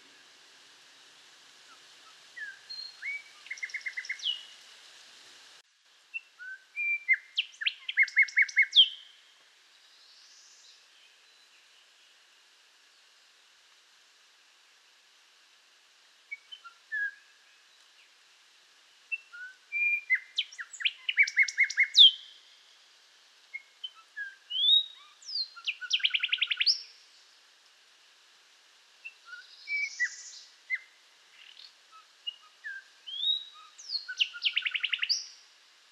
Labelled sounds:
Sinaloa Wren (Thryophilus sinaloa)
- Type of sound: song